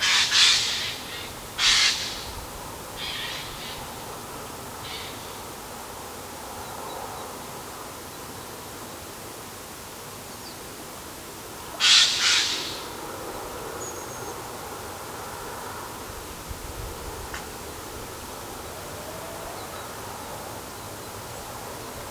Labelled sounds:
Eurasian Jay (Garrulus glandarius)
- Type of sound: call